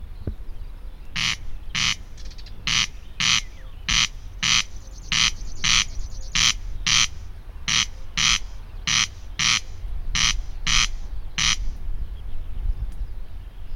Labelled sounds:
Corn Crake (Crex crex)
- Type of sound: song
- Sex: male
- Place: Gmina Osieczna (near Berdychowo), leszczyński, wielkopolskie, Poland
- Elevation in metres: 70
- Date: 2020-05-27 08:30